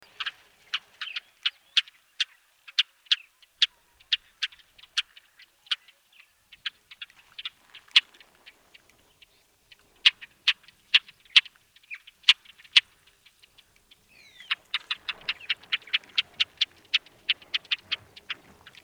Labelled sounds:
Isabelline Wheatear (Oenanthe isabellina)
- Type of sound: song
- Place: Soda Plain, Ethiopia
- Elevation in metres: 1500
- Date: 2015-01-06 08:20
- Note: natural vocalization; calls from the same bird as in XC266649